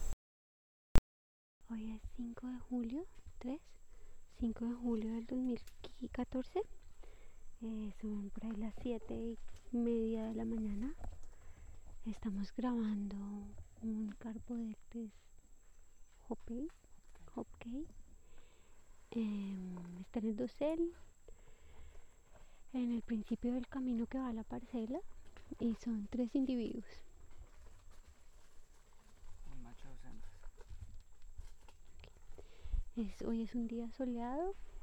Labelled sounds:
Black-tipped Cotinga (Carpodectes hopkei)
- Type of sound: call